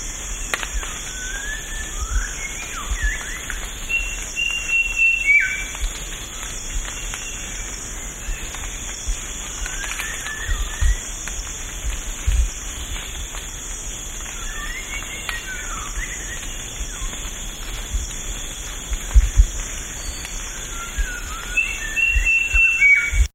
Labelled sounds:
Mangrove Whistler (Pachycephala cinerea)
- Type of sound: song